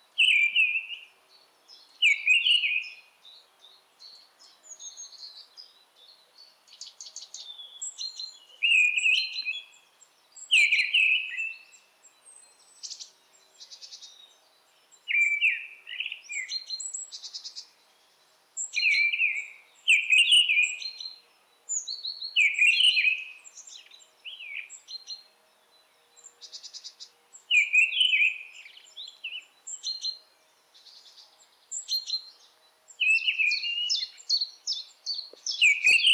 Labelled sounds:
Mistle Thrush (Turdus viscivorus)
- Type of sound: song